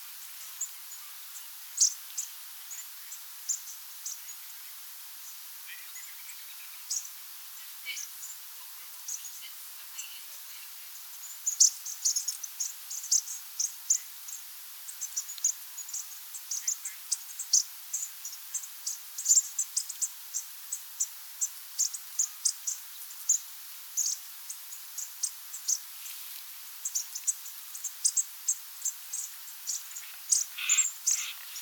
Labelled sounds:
American Bushtit (Psaltriparus minimus)
- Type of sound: call
- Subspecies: saturatus
- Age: adult
- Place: Vancouver Island (near Victoria), Capital, British Columbia, Canada
- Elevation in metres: 100
- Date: 2021-11-16 10:45
- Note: Group of 10 individuals calling from small trees near top of Christmas Hill. Sunny day with temperatures about 8 degrees C. Based on distribution, likely saturatus subspecies of the Pacific minimus group